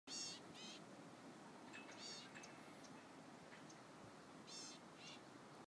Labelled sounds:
Black-capped Gnatcatcher (Polioptila nigriceps)
- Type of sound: call
- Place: Patagonia, Santa Cruz County, Arizona, United States
- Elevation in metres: 1200
- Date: 2015-12-24 11:00